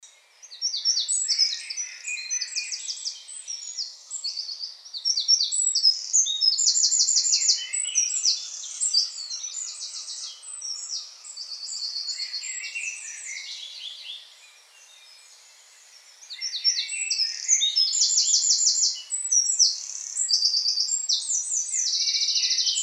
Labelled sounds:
Eurasian Wren (Troglodytes troglodytes)
- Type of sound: song
- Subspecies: indigenus
- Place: Eldred Ave, Brighton and Hove, England, United Kingdom
- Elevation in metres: 50
- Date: 2020-04-08 06:36